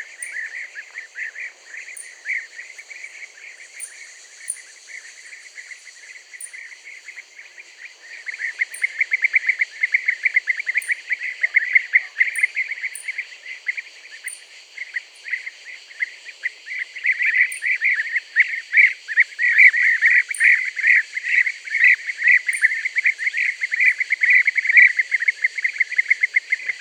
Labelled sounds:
European Bee-eater (Merops apiaster)